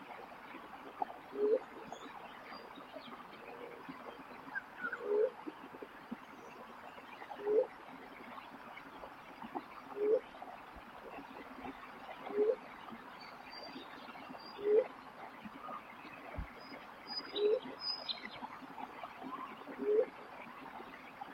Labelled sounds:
Wetar Ground Dove (Pampusana hoedtii)
- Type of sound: song